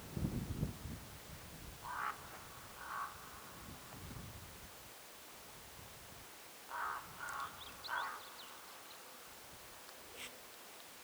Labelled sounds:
Brown-necked Raven (Corvus ruficollis)
- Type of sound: call
- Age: adult
- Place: Dahab, South Sinai Governorate, Wadi Qnai, Egypt
- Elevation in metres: 90
- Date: 1024-03-04 09:22